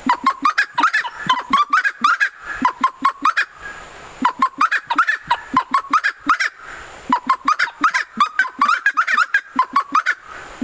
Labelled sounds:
Russet-naped Wood Rail (Aramides albiventris)